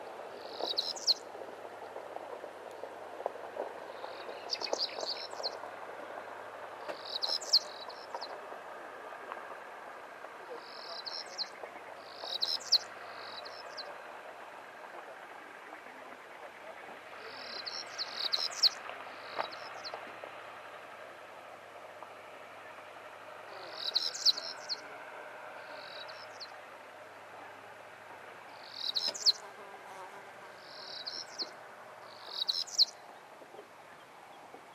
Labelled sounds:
Cinnamon-breasted Bunting (Emberiza tahapisi)
- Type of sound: song
- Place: Cradock, Stormberg District, Eastern Cape, South Africa
- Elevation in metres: 1100
- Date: 2017-05-20 13:30
- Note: Bird seen and heard calling from an Acacia Karoo tree